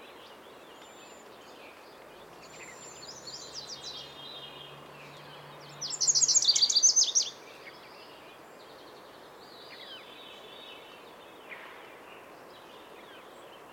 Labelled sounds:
Lazuli Bunting (Passerina amoena)
- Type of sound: song